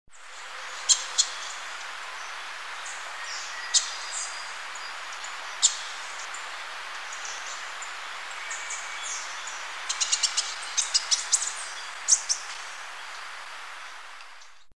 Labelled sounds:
Metallic-green Tanager (Tangara labradorides)
- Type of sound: call, flight call
- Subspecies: labradorides
- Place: Pichincha: Mindo area, Ecuador
- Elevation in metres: 1400